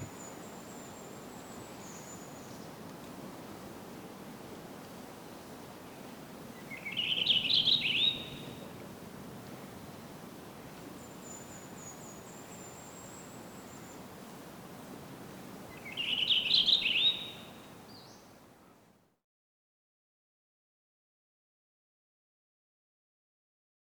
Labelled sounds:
Purple Finch (Haemorhous purpureus)
- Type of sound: song